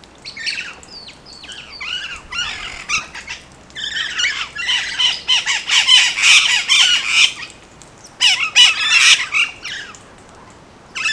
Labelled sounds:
White-fronted Amazon (Amazona albifrons)
- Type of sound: call